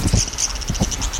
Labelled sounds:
Tepui Swift (Streptoprocne phelpsi)
- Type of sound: flight call
- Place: La Escalera, Bolívar, Venezuela
- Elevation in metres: 1400
- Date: 2015-02-09 08:00